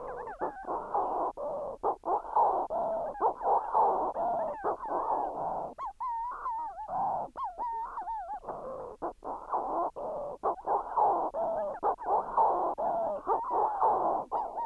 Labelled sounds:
Manx Shearwater (Puffinus puffinus)
- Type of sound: call